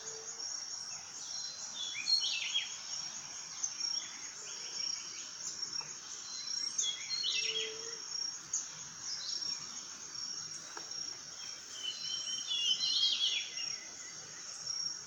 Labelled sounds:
Rufous-breasted Wren (Pheugopedius rutilus)
- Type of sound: song